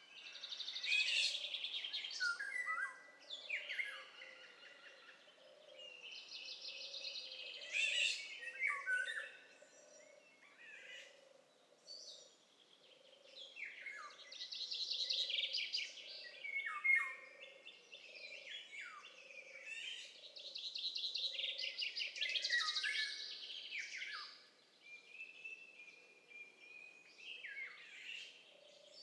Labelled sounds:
Eurasian Golden Oriole (Oriolus oriolus)
- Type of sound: song